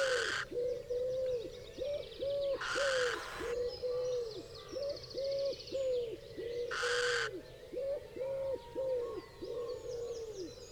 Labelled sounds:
Little Owl (Athene noctua)
- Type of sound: call